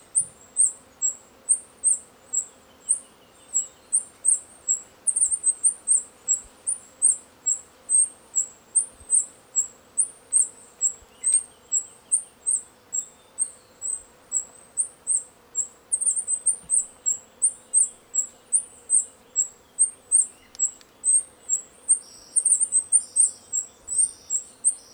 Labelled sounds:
Grey-chinned Hermit (Phaethornis griseogularis)
- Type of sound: song